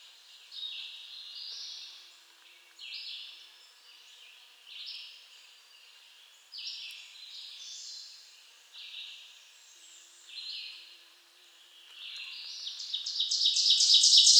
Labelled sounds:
Ovenbird (Seiurus aurocapilla)
- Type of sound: song